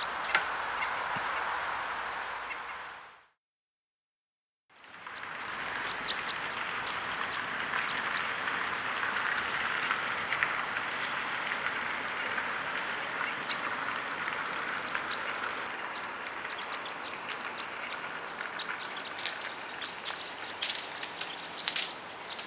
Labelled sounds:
Red Crossbill (Loxia curvirostra)